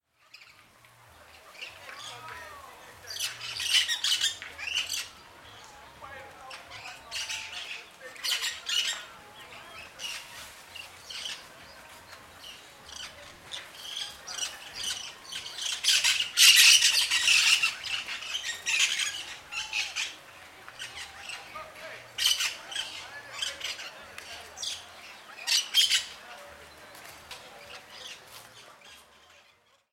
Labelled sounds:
Short-tailed Parrot (Graydidascalus brachyurus)
- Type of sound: call
- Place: Cayenne, Place des Amandiers, French Guiana
- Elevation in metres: 0
- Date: 2019-10-06 17:30